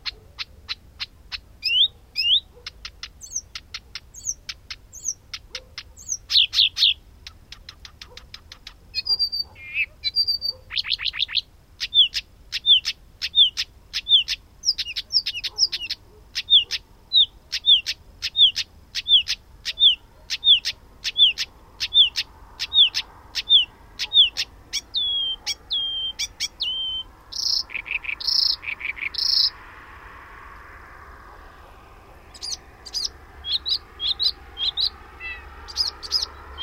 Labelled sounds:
Blyth's Reed Warbler (Acrocephalus dumetorum)
- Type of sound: song